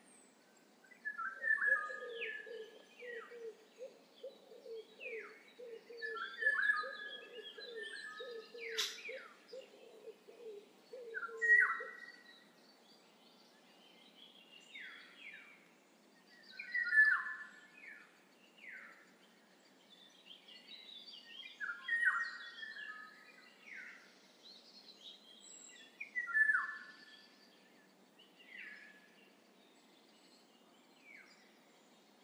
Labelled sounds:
Eurasian Golden Oriole (Oriolus oriolus)